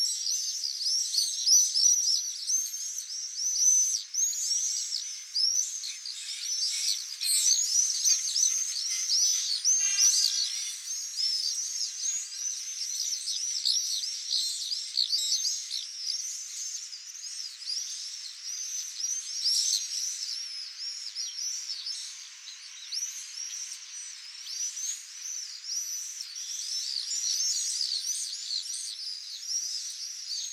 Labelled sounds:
Common Swift (Apus apus)
- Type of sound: call